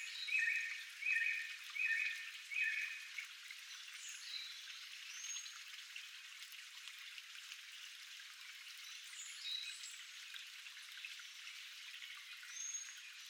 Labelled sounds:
Singing Quail (Dactylortyx thoracicus)
- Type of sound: song